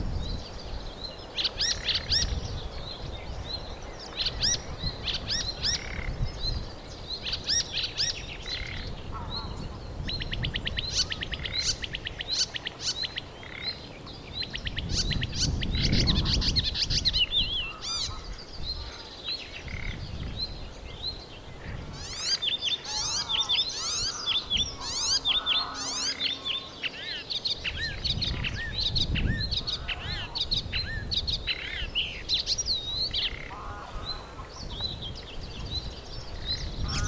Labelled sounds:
Icterine Warbler (Hippolais icterina)
- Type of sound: song